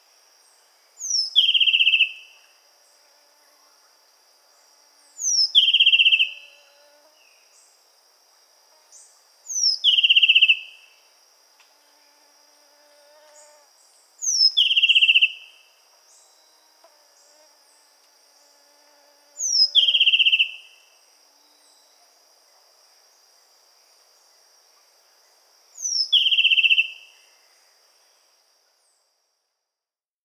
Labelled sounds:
White-breasted Wood Wren (Henicorhina leucosticta)
- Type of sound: call
- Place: Reserva Natural La Isla Escondida, Orito, Putumayo, Colombia
- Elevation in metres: 850
- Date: 2020-12-07 08:00